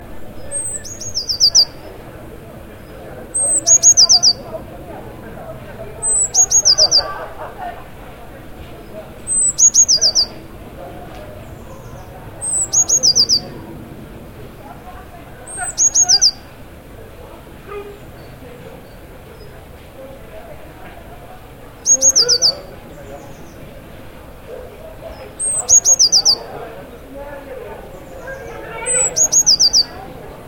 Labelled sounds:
Eurasian Blue Tit (Cyanistes caeruleus)
- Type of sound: call
- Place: Kijfhoek, Meijendel, Zuid-Holland, Netherlands
- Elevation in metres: 0
- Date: 2011-04-10 14:00
- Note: lots of people in the background, 8m up in a tree